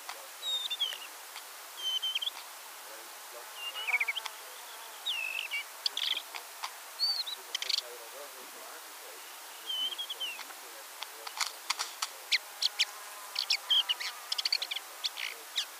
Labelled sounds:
Desert Wheatear (Oenanthe deserti)
- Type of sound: subsong